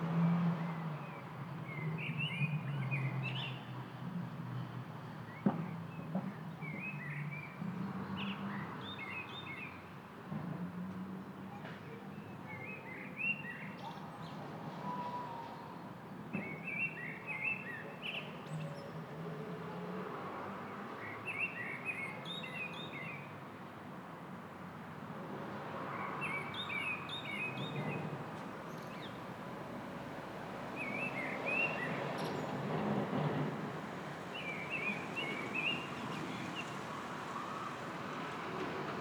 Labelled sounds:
Common Blackbird (Turdus merula)
- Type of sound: song